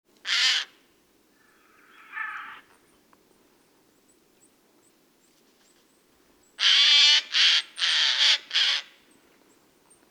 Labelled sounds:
Eurasian Jay (Garrulus glandarius)
- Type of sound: call
- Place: Tivedens National Park, Västergötland, Sweden
- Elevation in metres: 170
- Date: 2013-09-29 12:12